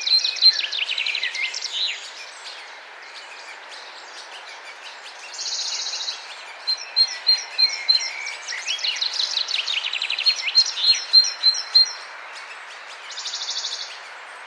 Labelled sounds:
Western Bonelli's Warbler (Phylloscopus bonelli)